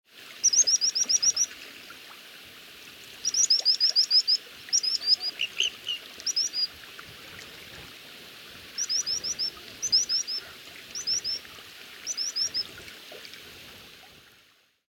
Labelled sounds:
Common Sandpiper (Actitis hypoleucos)
- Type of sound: call, flight call
- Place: Općina Pag, Zadarska županija, Croatia
- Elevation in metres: 110
- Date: 2020-08-18 06:00